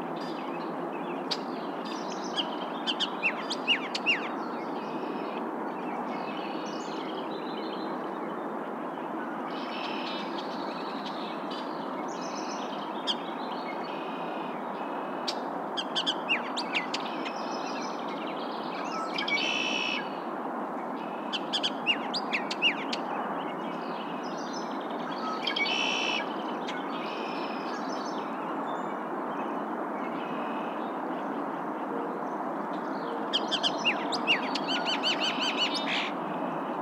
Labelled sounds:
Bullock's Oriole (Icterus bullockii)
- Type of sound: song